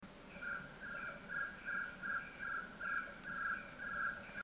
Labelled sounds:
Green-legged Partridge (Tropicoperdix chloropus)
- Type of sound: call
- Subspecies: vivida
- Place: Bach Ma National Park, Vietnam
- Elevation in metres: 1000
- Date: 2016-01-15 16:00
- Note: A bird calling from forest on a mountain